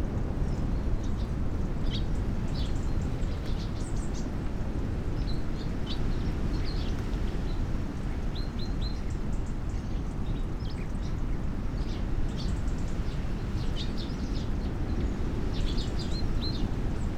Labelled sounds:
Eurasian Tree Sparrow (Passer montanus)